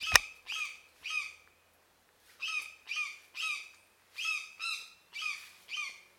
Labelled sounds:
Brown Jay (Psilorhinus morio)
- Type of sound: song
- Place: Children's Eternal Rain Forest Bajo del Tigre, Costa Rica
- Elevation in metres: 1400
- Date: 2019-02-16 18:00